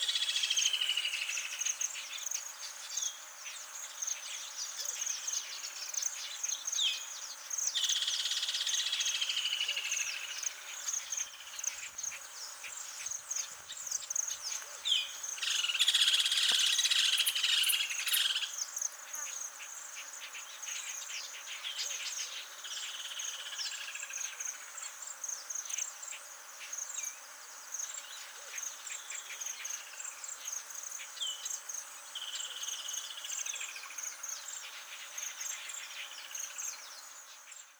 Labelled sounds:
Woodland Kingfisher (Halcyon senegalensis)
- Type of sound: song